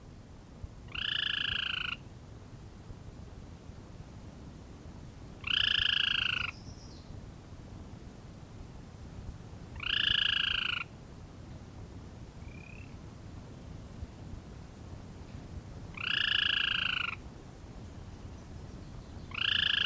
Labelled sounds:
Pale-bellied Tapaculo (Scytalopus griseicollis)
- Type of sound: trills
- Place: Rio Oirá, frontera con Colombia, Apure, Venezuela
- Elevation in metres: 2440
- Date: 1986-01-05